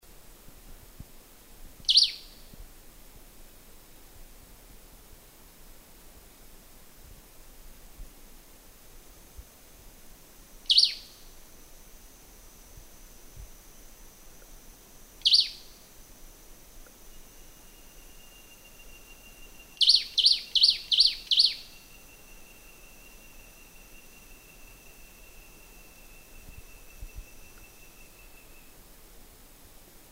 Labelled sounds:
Beautiful Jay (Cyanolyca pulchra)
- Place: El Carmen, Choco, Colombia
- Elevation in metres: 1400
- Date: 2010-05-17 8:30